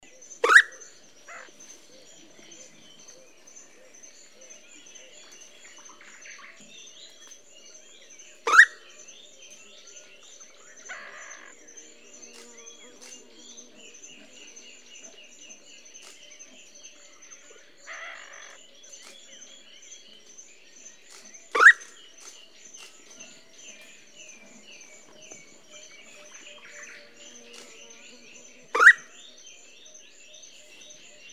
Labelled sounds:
African Pitta (Pitta angolensis)
- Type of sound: call, song
- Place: Gwabi River Lodge, Chirundu, Southern Province, Zambia
- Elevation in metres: 400
- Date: 2021-12-23